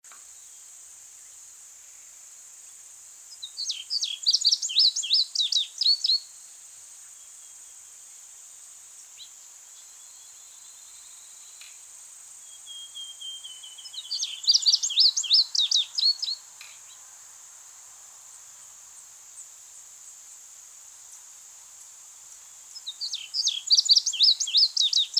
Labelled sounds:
Indigo Bunting (Passerina cyanea)
- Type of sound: song
- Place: Tama (near Burlington), Des Moines, Iowa, United States
- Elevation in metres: 220
- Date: 2019-08-09 09:30